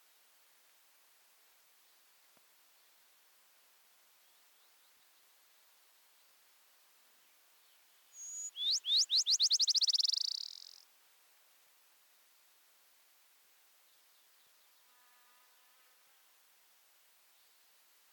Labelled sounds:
Black-chinned Sparrow (Spizella atrogularis)
- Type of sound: song